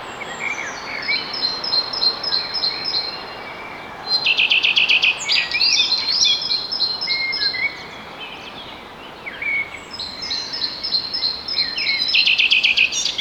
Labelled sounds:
Common Redstart (Phoenicurus phoenicurus)